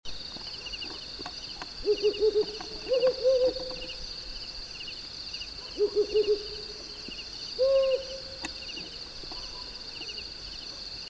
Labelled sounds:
Mottled Wood Owl (Strix ocellata)
- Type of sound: call
- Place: shoolpaneshwar wildlife sanctuary, India
- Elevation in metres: 10
- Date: 2012-03-08